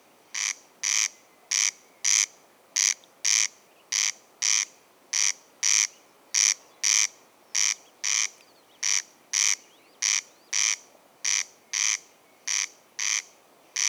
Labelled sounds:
Corn Crake (Crex crex)
- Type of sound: song